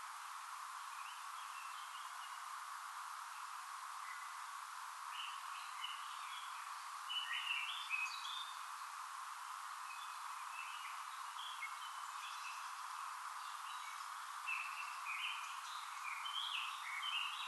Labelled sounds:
Eurasian Blackcap (Sylvia atricapilla)
- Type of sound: song